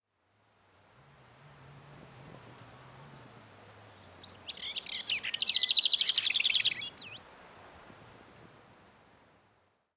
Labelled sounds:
Lesser Whitethroat (Curruca curruca)
- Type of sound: song
- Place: Saint-Vallier-de-Thiey, Alpes-Maritimes, Provence-Alpes-Côte d'Azur, France
- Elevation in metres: 1200
- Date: 2015-05-09 16:30